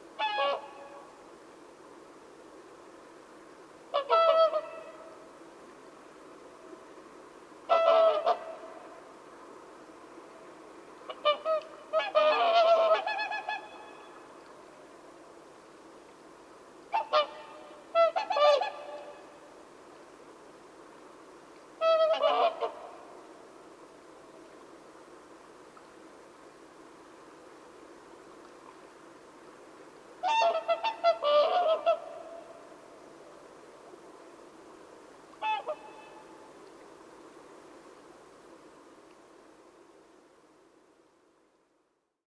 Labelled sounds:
Whooper Swan (Cygnus cygnus)